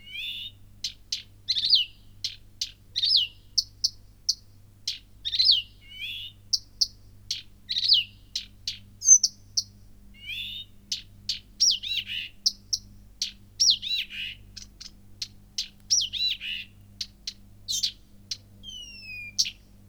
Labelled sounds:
Blyth's Reed Warbler (Acrocephalus dumetorum)